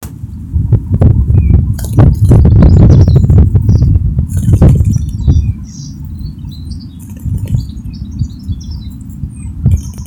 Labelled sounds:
European Goldfinch (Carduelis carduelis)
- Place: Chusovskoye Urban Settlement, Gorod Chusovoy, Permskiy kray, Russian Federation
- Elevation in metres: 200
- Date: 2022-05-06 17:00
- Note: The bird sang in the park next to the pond. Near deciduous and coniferous forest. The recording volume has been increased. Goldfinch?